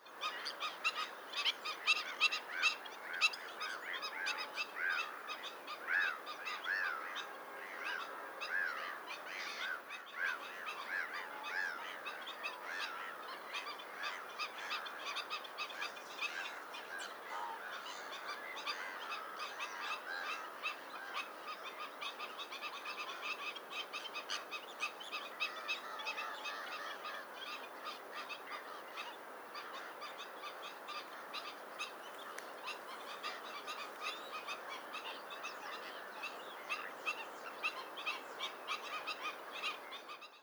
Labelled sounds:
Black-winged Stilt (Himantopus himantopus)
- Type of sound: call
- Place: Technopôle, Dakar, Senegal
- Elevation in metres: 0
- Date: 2019-04-08 09:30